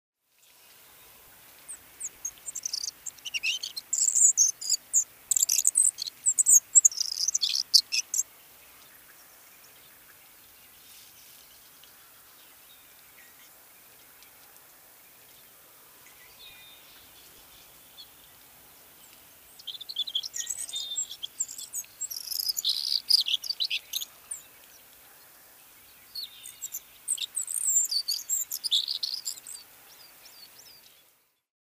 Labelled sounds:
Savannah Sparrow (Passerculus sandwichensis)
- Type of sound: song
- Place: Tijuana Slough NWR, trail from south end of 5th street, Imperial Beach, California, United States
- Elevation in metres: 0
- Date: 2020-04-09 07:36